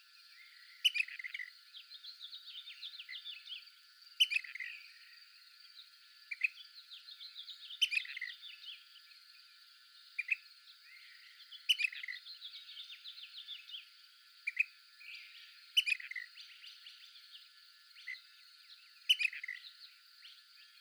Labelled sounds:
Ash-throated Flycatcher (Myiarchus cinerascens)
- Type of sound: dawn song